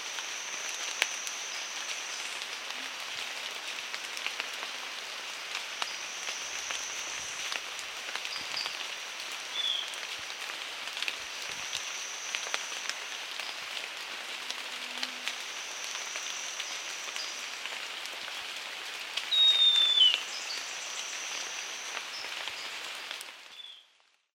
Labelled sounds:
Ochre-breasted Antpitta (Grallaricula flavirostris)
- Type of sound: song